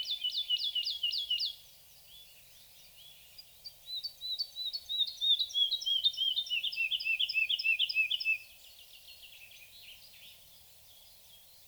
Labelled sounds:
Woodlark (Lullula arborea)
- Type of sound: song